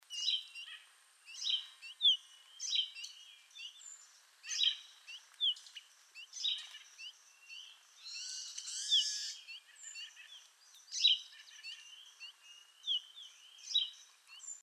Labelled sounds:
Hutton's Vireo (Vireo huttoni)
- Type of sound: song
- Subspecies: stephensi
- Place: Mesa El Campanero, Yécora, Sonora, Mexico
- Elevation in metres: 2100
- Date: 2018-07-30 11:16